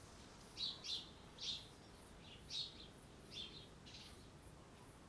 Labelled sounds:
House Sparrow (Passer domesticus)
- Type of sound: call
- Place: Gmina Krzemieniewo (near Bojanice), leszczyński, Wielkopolskie, Poland
- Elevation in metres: 100
- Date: 2021-08-10 07:20